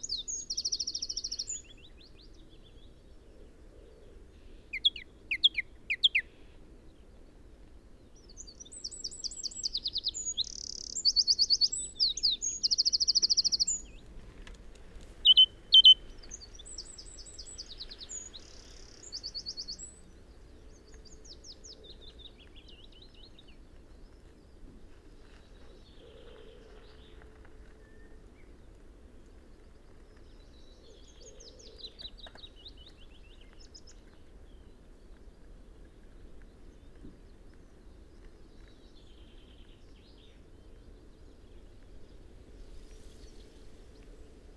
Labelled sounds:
Song Thrush (Turdus philomelos)
- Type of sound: song